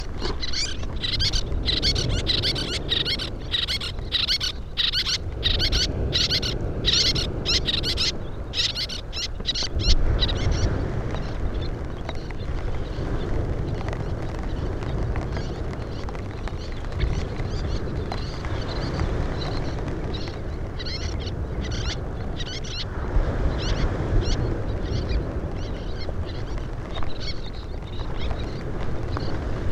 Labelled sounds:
Little Tern (Sternula albifrons)
- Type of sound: flight call
- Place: Ireland (near Kilcoole), Wicklow, County Wicklow, Ireland
- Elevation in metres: 30
- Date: 2021-05-05 17:00